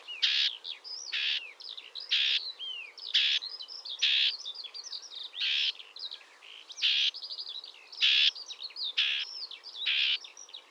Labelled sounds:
Common Whitethroat (Curruca communis)
- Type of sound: alarm call, call, song
- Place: Davron, Yvelines, Île-de-France, France
- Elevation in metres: 110
- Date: 2020-04-16 07:00